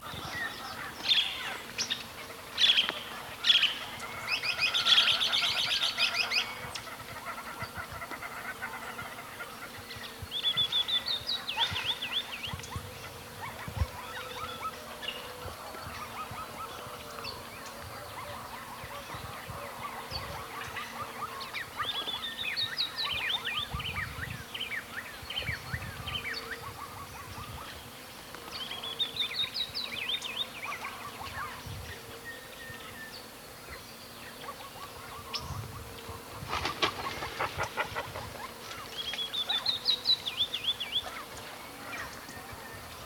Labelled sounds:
Chestnut-bellied Guan (Penelope ochrogaster)
- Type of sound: call
- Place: Pantanal, Pixaim area, Mato Grosso, Brazil
- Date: 2005-08-01 07:00
- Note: ID certainty 100%. (Archiv. tape 379 side A track 19 seq. A)